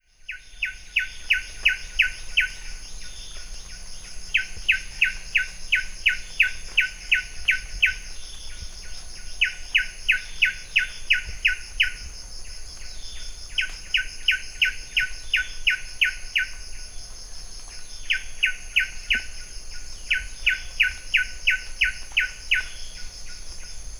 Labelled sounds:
Pin-striped Tit-Babbler (Mixornis gularis)
- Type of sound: song
- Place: Taman Negara National Park, Pahang, Malaysia
- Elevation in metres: 110
- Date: 2022-12-21 09:30